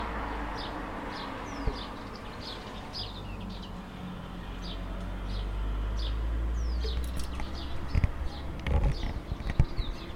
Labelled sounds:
Sardinian Warbler (Curruca melanocephala)
- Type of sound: song
- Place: Tarragonès (near Cambrils), Tarragona, Catalunya, Spain
- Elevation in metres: 30
- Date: 2020-05-20 09:30